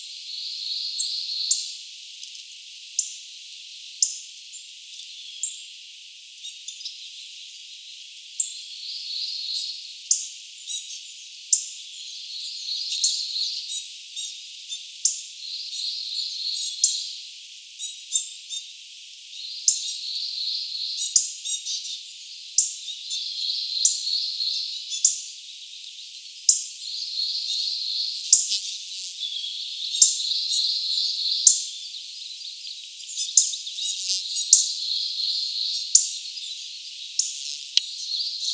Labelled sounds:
Hawfinch (Coccothraustes coccothraustes)
- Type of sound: call
- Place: Tankhoy, ca 4 km east along road, wood walk_02, Kabansky District, Buryatiya Republits, Russia, Russian Federation
- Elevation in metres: 473
- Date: 2018-05-31 14:32